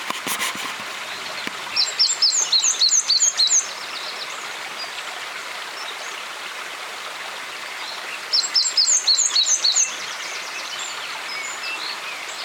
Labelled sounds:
Coal Tit (Periparus ater)
- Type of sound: song
- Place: Power Head, County Cork, Ireland
- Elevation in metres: 20
- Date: 2018-04-19 13:30
- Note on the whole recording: Odd, probably aberrant, song type, vaguely reminiscent in form of the common song of Blue Tit. Possibly imperfect mimicry by the Coal Tit? Some high pass filter applied due to the proximity of running water